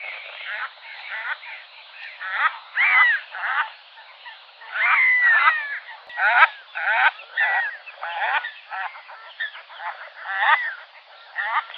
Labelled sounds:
Common Shelduck (Tadorna tadorna)
- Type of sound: flight call
- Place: Vauvert, Gard, Occitanie, France
- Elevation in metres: 0
- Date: 2017-03-05 07:00
- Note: Flying towards the microphone